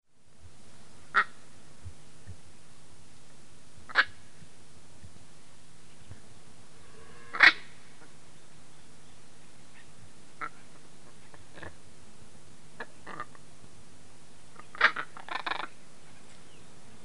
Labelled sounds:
Hyacinth Macaw (Anodorhynchus hyacinthinus)
- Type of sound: call
- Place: Ruta Transpantaneira, Pantanal, MG, Brazil
- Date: 1990-11-14